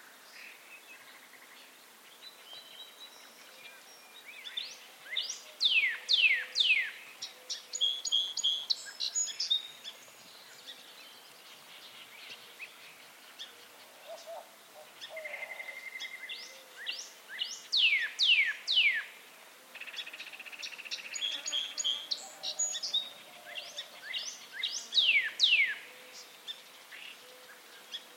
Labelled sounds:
Northern Cardinal (Cardinalis cardinalis)
- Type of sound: song